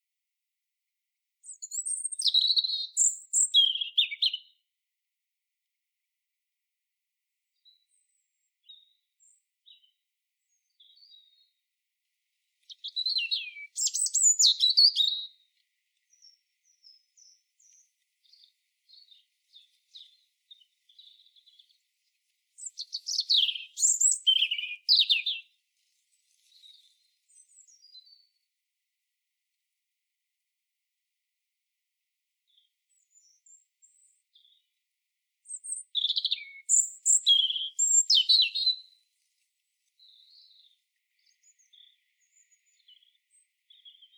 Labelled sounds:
European Robin (Erithacus rubecula)
- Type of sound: song